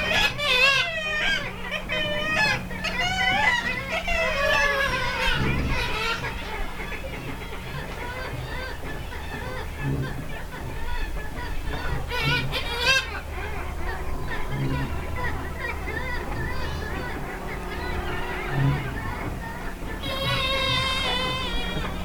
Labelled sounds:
Black-legged Kittiwake (Rissa tridactyla)
- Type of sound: call